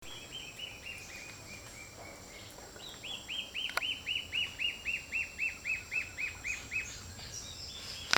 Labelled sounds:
White-flanked Antwren (Myrmotherula axillaris)
- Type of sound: song
- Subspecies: albigula
- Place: Sendero Hacia montaña El Zapote, Gracias a Dios Department, Honduras
- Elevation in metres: 160
- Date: 2016-09-22 08:00